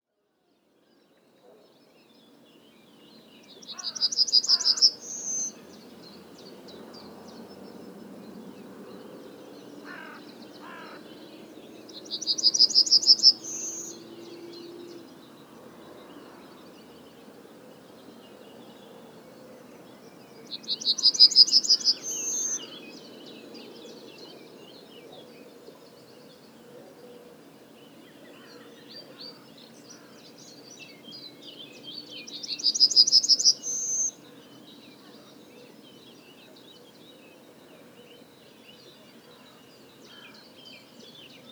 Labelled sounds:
Yellowhammer (Emberiza citrinella)
- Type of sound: song
- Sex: male
- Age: adult
- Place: Bonrepos - Crête, France
- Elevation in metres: 500
- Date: 2017-04-12 07:49